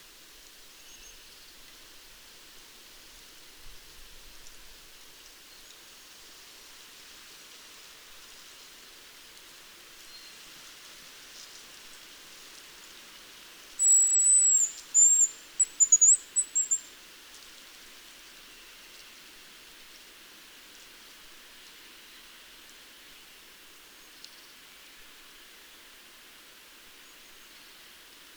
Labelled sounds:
Hazel Grouse (Tetrastes bonasia)
- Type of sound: song